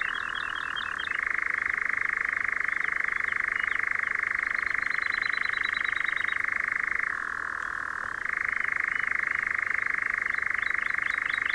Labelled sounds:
European Nightjar (Caprimulgus europaeus)
- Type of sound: song